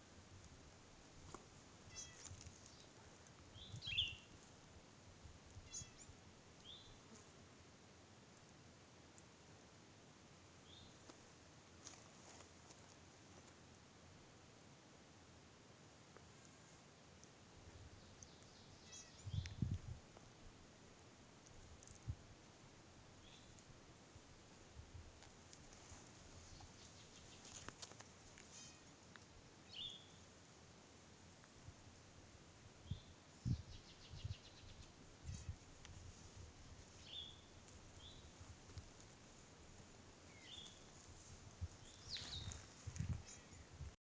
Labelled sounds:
Blue-headed Vireo (Vireo solitarius)